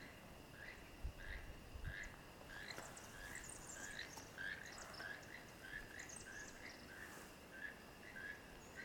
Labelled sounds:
Vaux's Swift (Chaetura vauxi)
- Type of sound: flight call
- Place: Reserva El Jaguar, Jinotega, Nicaragua
- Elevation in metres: 1300
- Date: 2017-03-05 17:30